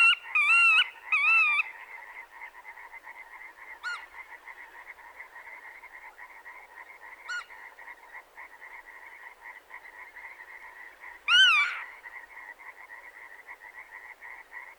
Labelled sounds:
Black-tailed Godwit (Limosa limosa)
- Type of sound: call